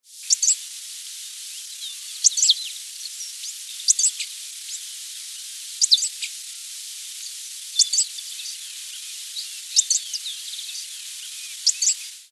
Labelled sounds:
Pampa Finch (Embernagra platensis)
- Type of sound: song
- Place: Argentina Otamendi, Campana, Buenos Aires, Argentina
- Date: 2001-11-22